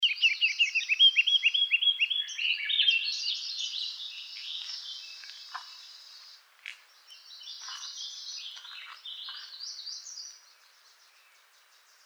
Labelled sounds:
Ruby-crowned Kinglet (Corthylio calendula)
- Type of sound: song
- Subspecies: calendula
- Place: Morfee Mountain, near Mackenzie, British Columbia, Canada
- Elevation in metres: 1000
- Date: 2014-06-21 12:12